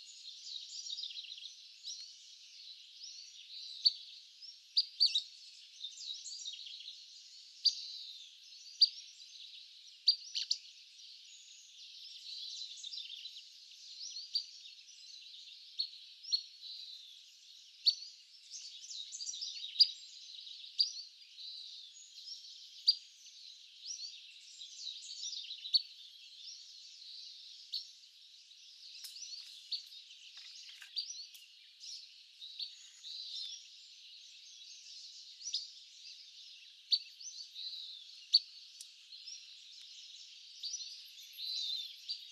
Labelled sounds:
Hammond's Flycatcher (Empidonax hammondii)
- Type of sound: call